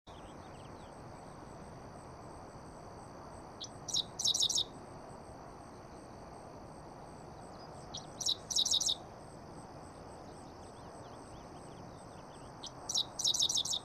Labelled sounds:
Dickcissel (Spiza americana)
- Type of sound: song
- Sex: male
- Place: Garrett Rd., Limestone County, Alabama, United States
- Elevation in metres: 180
- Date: 2013-07-27 09:00
- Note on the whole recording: Bird singing from power line adjacent to wheat field